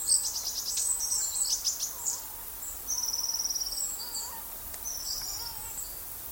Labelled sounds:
Eurasian Blue Tit (Cyanistes caeruleus)
- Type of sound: song
- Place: Estuário do Âncora, Caminha, Viana do Castelo, Portugal
- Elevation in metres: 0
- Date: 2022-08-07 12:49